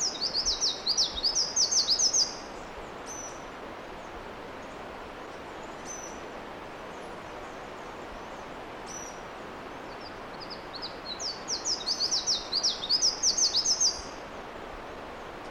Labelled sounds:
Golden-fronted Whitestart (Myioborus ornatus)